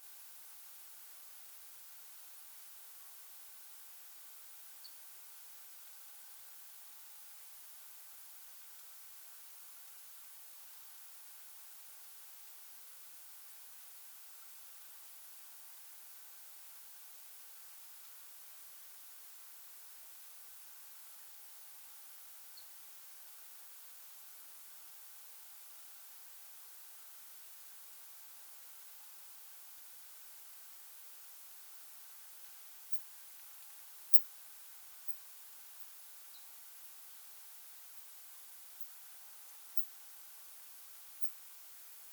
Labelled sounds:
Ortolan Bunting (Emberiza hortulana)
- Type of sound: flight call, nocturnal flight call
- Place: Ida Gerhard, Netherlands
- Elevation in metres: 10
- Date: 2021-09-02 00:13